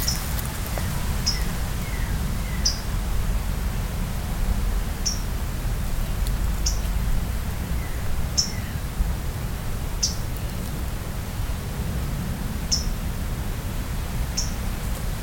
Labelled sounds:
Northern Waterthrush (Parkesia noveboracensis)
- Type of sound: call
- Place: Saint Petersburg, Pinellas County, Florida, United States
- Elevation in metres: 0
- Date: 2016-04-28 12:00
- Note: Found at small, still, stream within Cypress knees. Watched bird for several minutes